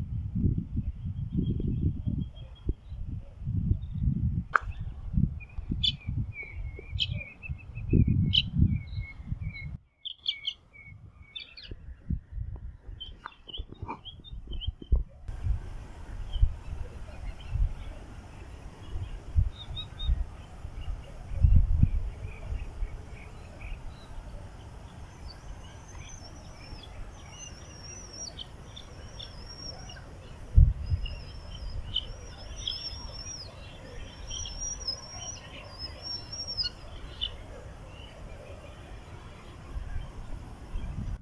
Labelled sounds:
Grasshopper Buzzard (Butastur rufipennis)
- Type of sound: call